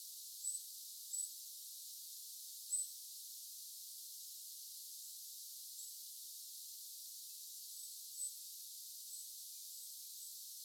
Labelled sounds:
Goldcrest (Regulus regulus)